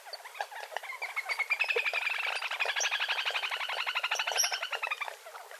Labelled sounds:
Little Grebe (Tachybaptus ruficollis)
- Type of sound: call
- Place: La Puebla del Río, Sevilla, Andalucía, Spain
- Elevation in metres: 20
- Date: 2016-02-03 01:30
- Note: The birds were in a large but shallow pond, with plenty of aquatic vegetation on the shores